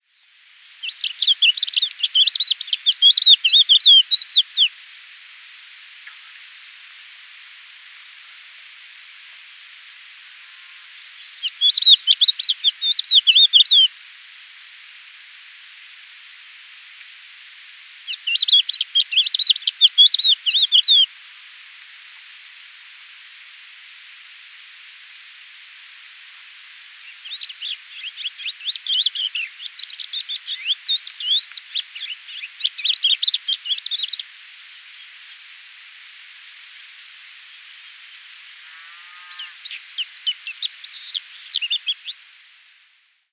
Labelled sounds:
Thekla's Lark (Galerida theklae)
- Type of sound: song
- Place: Tarifa, Spain
- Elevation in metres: 30
- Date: 2015-03-29 15:30